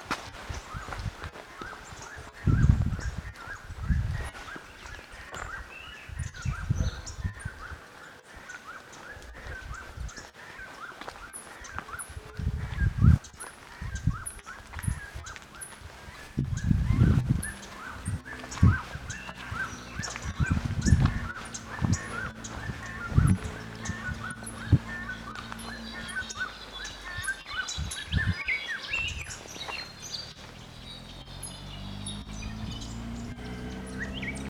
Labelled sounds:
Buffy-crowned Wood Partridge (Dendrortyx leucophrys)
- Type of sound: song